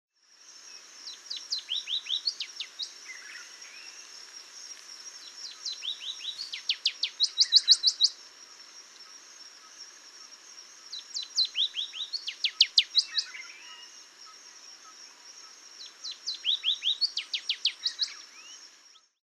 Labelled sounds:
Striped Pipit (Anthus lineiventris)
- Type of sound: song
- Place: Hills south of Sinda, Eastern province, Zambia
- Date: 2017-12-07 05:45